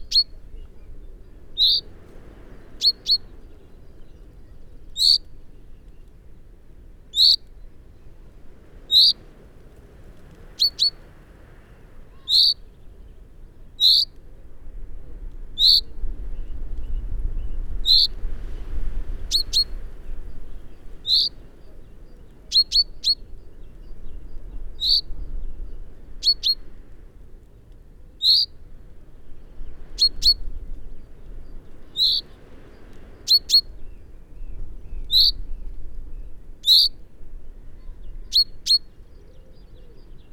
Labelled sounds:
Common Chaffinch (Fringilla coelebs)